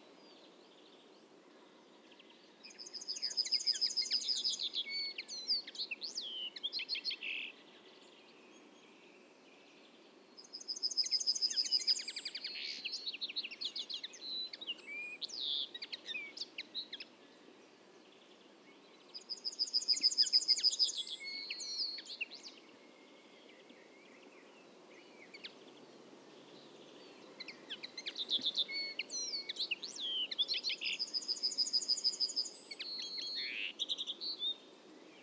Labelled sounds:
Common Linnet (Linaria cannabina)
- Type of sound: song